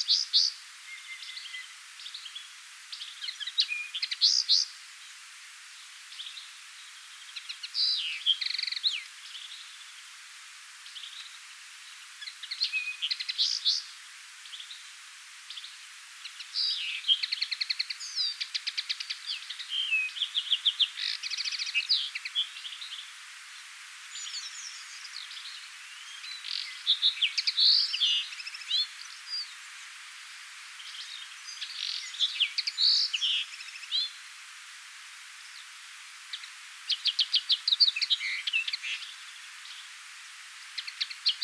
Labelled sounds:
Common Linnet (Linaria cannabina)
- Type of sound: song